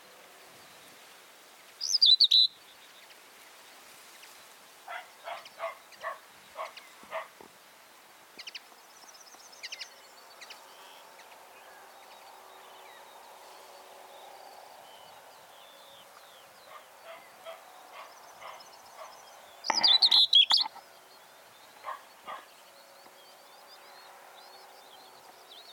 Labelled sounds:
Common Whitethroat (Curruca communis)
- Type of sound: song